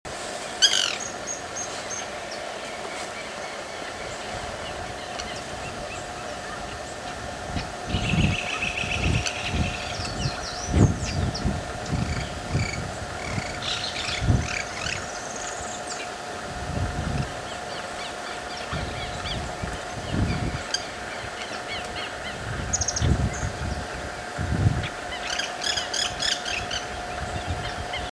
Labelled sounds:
White Woodpecker (Melanerpes candidus)
- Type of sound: call, flight call
- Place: Estância Santa Maria - Jaguarão, Rio Grande do Sul, Brazil
- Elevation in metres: 25
- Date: 2006-04-22 08:12